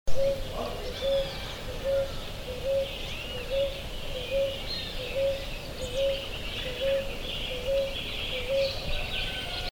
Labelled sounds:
Ruddy Ground Dove (Columbina talpacoti)
- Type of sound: song
- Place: Finca San Jorge, Morelia/Caquetá, Colombia
- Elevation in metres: 240
- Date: 2021-12-11 11:00